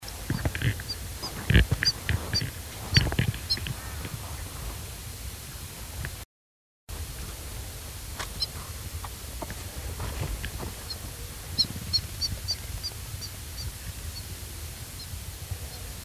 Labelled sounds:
Red-backed Sierra Finch (Idiopsar dorsalis)
- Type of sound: call
- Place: Jujuy: Bahía Escondida, Laguna de Vilama, Argentina
- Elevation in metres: 4496
- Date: 2019-02-05 13:00